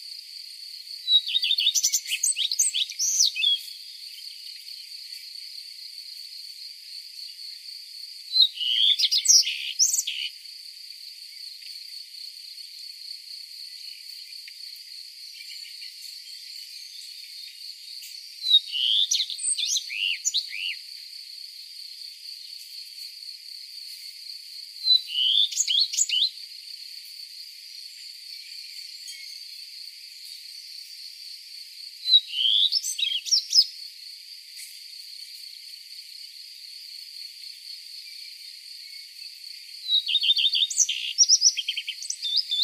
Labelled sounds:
Common Redstart (Phoenicurus phoenicurus)
- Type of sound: song
- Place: Sainte-Alvère, Dordogne, Aquitaine, France
- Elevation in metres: 170
- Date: 2014-05-21 12:30